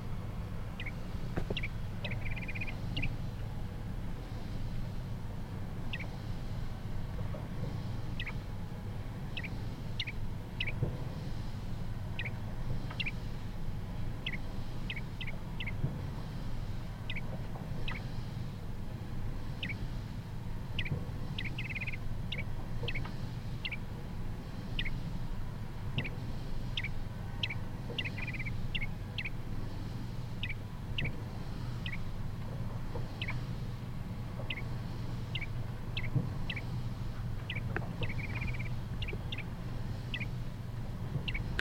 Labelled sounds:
Western Meadowlark (Sturnella neglecta)
- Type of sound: call